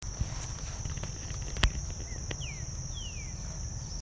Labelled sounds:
Streaked Saltator (Saltator striatipectus)
- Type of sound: song
- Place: Santa Rosa del Sur, Bolivar, Colombia
- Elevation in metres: 800
- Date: 2010-01-04 07:00